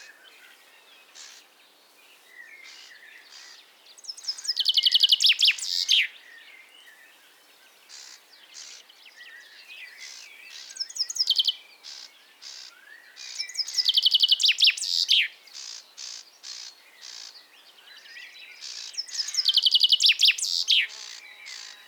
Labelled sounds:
Common Chaffinch (Fringilla coelebs)
- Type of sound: song